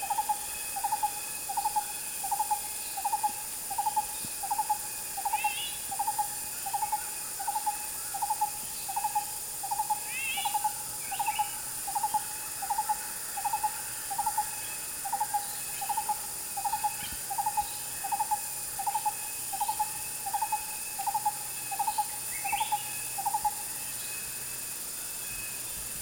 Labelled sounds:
Green-eared Barbet (Psilopogon faiostrictus)
- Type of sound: song